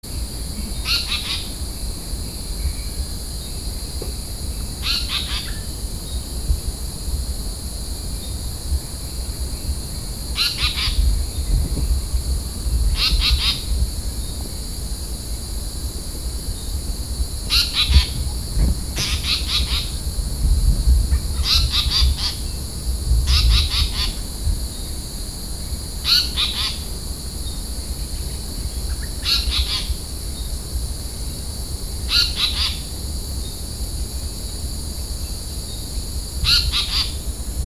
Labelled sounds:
Blyth's Paradise Flycatcher (Terpsiphone affinis)
- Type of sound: call
- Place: Keningau, Bahagian Pedalaman, Sabah, Malaysia
- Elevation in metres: 950
- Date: 2017-06-30 08:30
- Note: Gear Used: Zoom H5 Recorder Zoom SSH-6 Condenser Shotgun Microphone